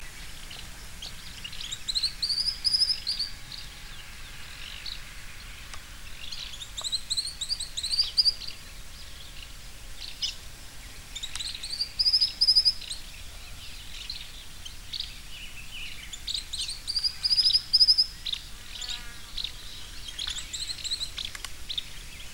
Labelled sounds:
White-naped Xenopsaris (Xenopsaris albinucha)
- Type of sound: song
- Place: Lagoa Grande area, Pernambuco, Brazil
- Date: 2004-01-28 08:00
- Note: ID certainty 100%. (Archiv. tape 303 side B track 10 seq. A)